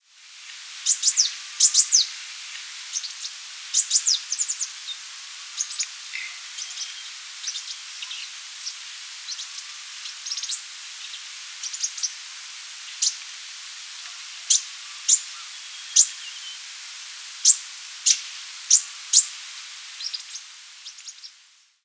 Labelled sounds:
Green-tailed Sunbird (Aethopyga nipalensis)
- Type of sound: call
- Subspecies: nipalensis
- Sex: male
- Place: Kakani, Sindhupalchok, Bagmati Province, Nepal
- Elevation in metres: 2000
- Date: 2023-03-30 16:29